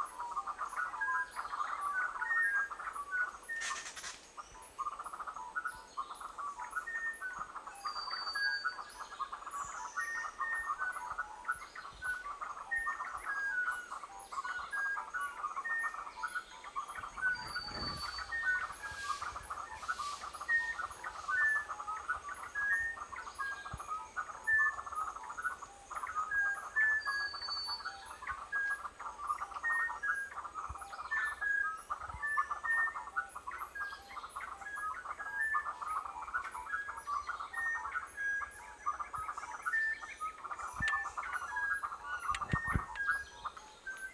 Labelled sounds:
Song Wren (Cyphorhinus phaeocephalus)